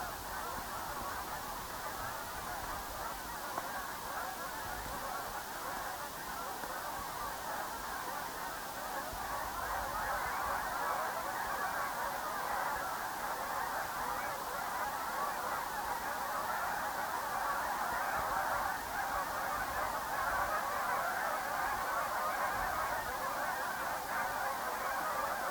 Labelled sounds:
Snow Goose (Anser caerulescens)
- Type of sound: call